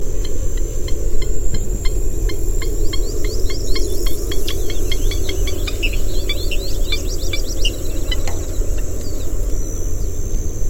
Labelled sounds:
Amerikapurpurhøne (Porphyrio martinicus)
- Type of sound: flight call
- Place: Minatitlan, refineria de SAnta Alejandrina, Veracruz, Mexico
- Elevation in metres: 40
- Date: 2013-08-19 10:00